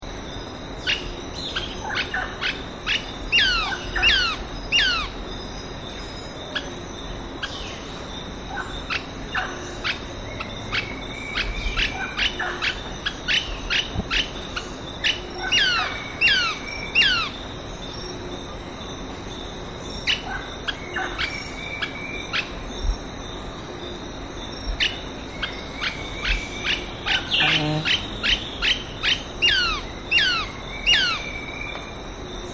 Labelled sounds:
Ochre-bellied Flycatcher (Mionectes oleagineus)
- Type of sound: Song
- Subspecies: oleagineus
- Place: Serranía Sadiri, Madidi NP, La Paz, Bolivia
- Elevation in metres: 500
- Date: 1999-11-28 6:09
- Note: At 910 m. At dawn